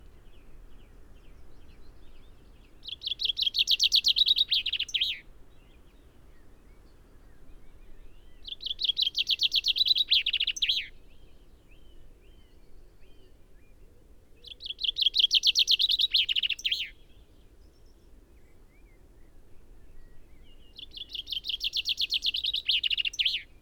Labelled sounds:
Common Chaffinch (Fringilla coelebs)
- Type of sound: song
- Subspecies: coelebs
- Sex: male
- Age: adult
- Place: Ryedale District (near Helperthorpe), North Yorkshire, England, United Kingdom
- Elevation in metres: 80
- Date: 2020-05-13 08:14